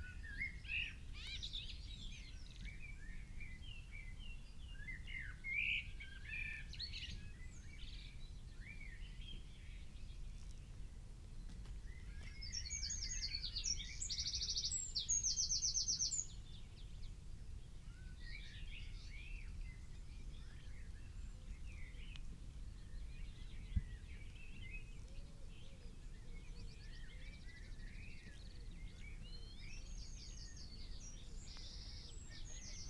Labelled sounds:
Common Blackbird (Turdus merula)